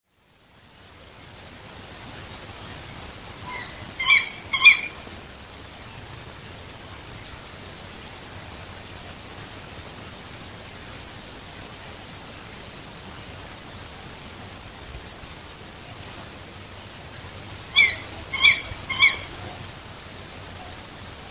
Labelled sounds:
Tawny Owl (Strix aluco)
- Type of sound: call, agitation calls
- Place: Belchovi nivi, Strelcha, Pazardzhik Province, Bulgaria
- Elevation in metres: 650
- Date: 2016-01-29 18:14